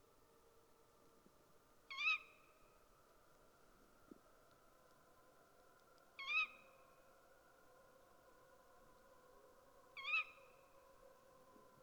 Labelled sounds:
Tawny Owl (Strix aluco)
- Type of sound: call